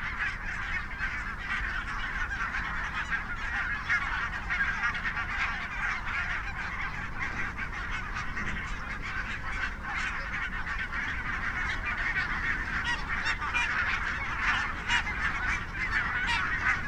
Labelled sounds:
Barnacle Goose (Branta leucopsis)